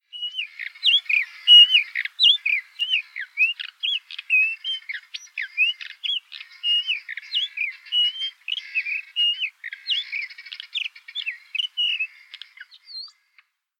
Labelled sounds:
Ant-eating Chat (Myrmecocichla formicivora)
- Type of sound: call
- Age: adult
- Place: Nala Local Municipality, Lejweleputswa, Free State, South Africa
- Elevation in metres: 1300
- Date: 2020-03-26 06:30
- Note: Calling from fence